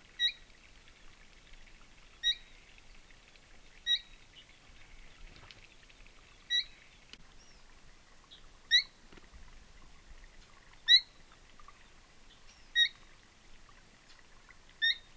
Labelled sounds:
Mouse-colored Tapaculo (Scytalopus speluncae)
- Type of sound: call